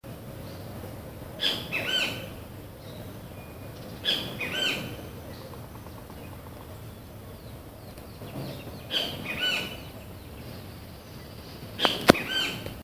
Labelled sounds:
Great Kiskadee (Pitangus sulphuratus)
- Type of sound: call
- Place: Ecoparque El Espino Santa Tecla, La Libertad, El Salvador
- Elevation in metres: 1100
- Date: 2015-03-25 11:40